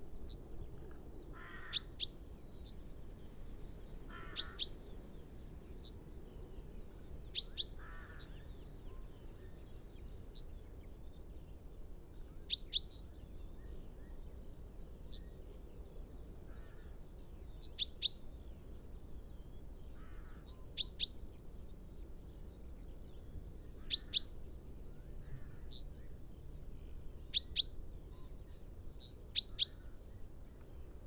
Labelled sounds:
Common Chaffinch (Fringilla coelebs)
- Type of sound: song